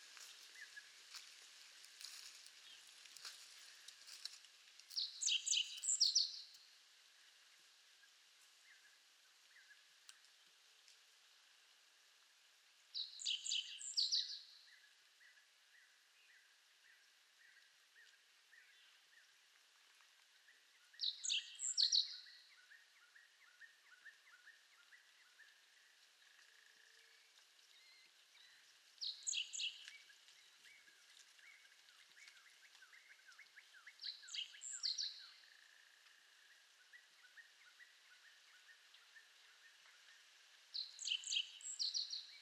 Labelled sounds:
Rusty Sparrow (Aimophila rufescens)
- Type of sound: song